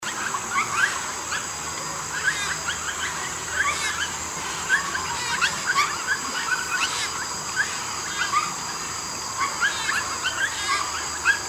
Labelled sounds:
Crested Oropendola (Psarocolius decumanus)
- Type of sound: call
- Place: Serra dos Carajás. Rio Parauapebas, Brazil
- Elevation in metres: 160
- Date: 2002-01-29 18:02
- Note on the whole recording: natural calls of a large number of birds preparing to roost in cecropias on the other bank of the river